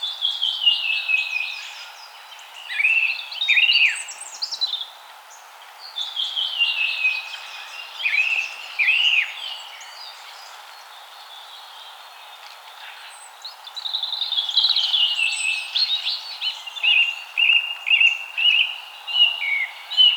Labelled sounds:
Song Thrush (Turdus philomelos)
- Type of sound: song